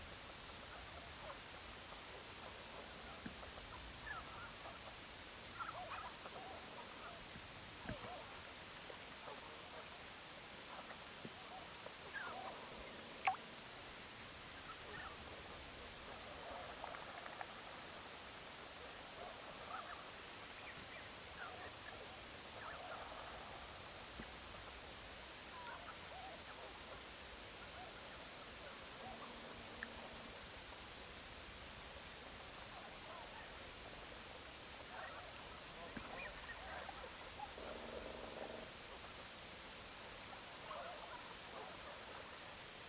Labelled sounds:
Canvasback (Aythya valisineria)
- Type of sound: song
- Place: Mitten Lake, Blackfeet Res, Pondera County, Montana, United States
- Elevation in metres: 1400
- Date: 2017-04-16 10:23